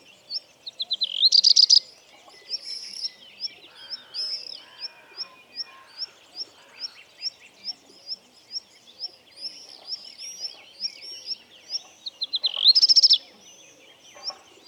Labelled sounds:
Black Redstart (Phoenicurus ochruros)
- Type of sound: song